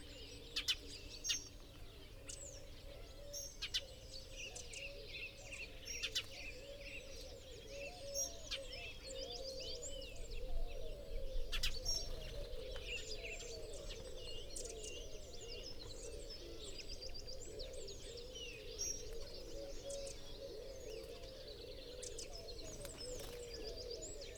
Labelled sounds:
Eurasian Tree Sparrow (Passer montanus)
- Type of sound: call